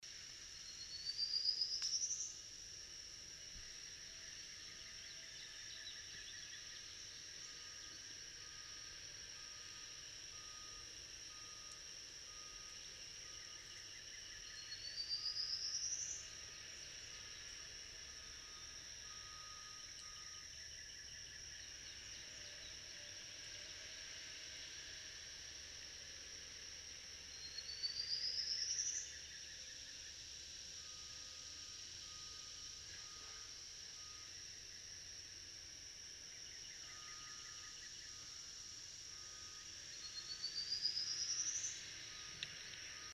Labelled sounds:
Prairie Warbler (Setophaga discolor)
- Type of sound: song
- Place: Raven Run, Fayette County, Kentucky, United States
- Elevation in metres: 280
- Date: 2016-07-11 09:00
- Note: Editing: High-pass filter, cutoff frequency 2kHz, some amplification Equipment: Olympus WS-822 digital recorder with Wildtronics Mono amplified parabolic microphone